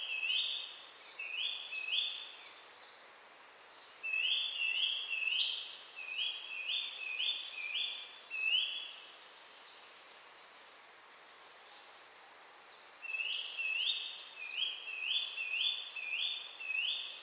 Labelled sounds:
Eurasian Nuthatch (Sitta europaea)
- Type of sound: call